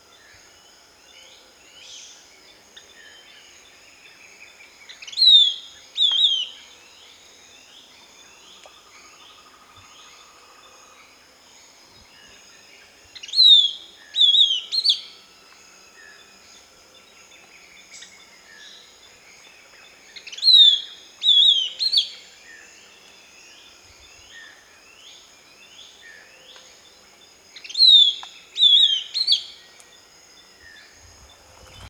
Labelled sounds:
Ringed Antpipit (Corythopis torquatus)
- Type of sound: song